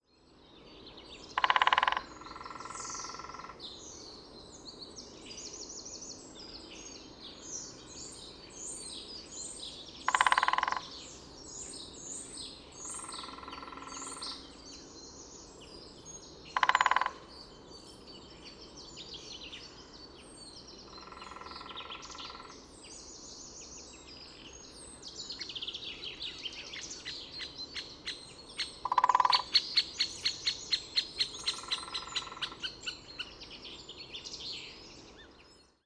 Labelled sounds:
Great Spotted Woodpecker (Dendrocopos major)
- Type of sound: call, drumming
- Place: Borculo, Berkelland, Gelderland, Netherlands
- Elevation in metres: 20
- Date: 2018-03-09 08:00